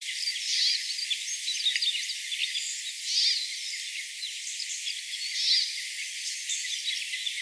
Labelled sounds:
Brambling (Fringilla montifringilla)
- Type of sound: call
- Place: Baarn, Baarn, Utrecht, Netherlands
- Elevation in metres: 30
- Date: 2014-11-04 14:00